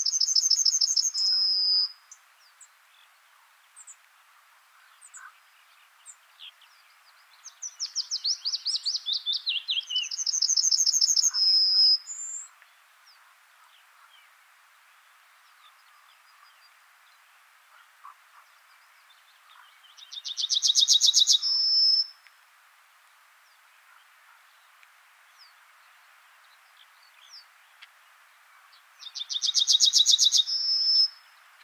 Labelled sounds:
Yellowhammer (Emberiza citrinella)
- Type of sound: song